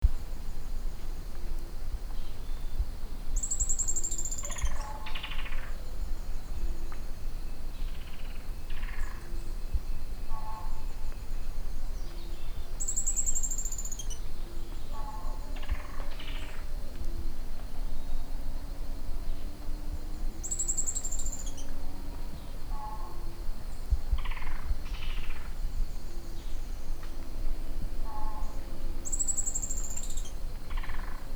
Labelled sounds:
Olivaceous Piculet (Picumnus olivaceus)
- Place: Distrito Metropolitano de Quito, Pichincha, Parroquia Nanegalito, Nueva Granada, Hacienda Los Yumbos, Ecuador
- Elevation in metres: 1600
- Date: 2020-07-24 07:12